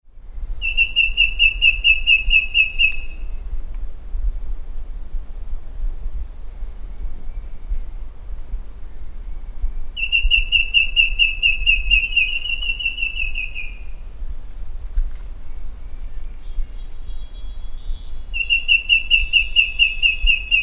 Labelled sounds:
Allpahuayo Antbird (Percnostola arenarum)
- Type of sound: Song
- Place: Allpahuayo-Mishana Reserve, Loreto, Peru
- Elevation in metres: 120
- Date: 2008-12-23 8:45
- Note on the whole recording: Pair after playback; male louder